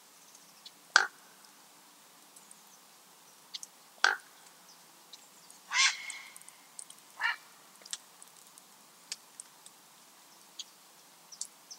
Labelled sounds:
Northern Raven (Corvus corax)
- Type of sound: call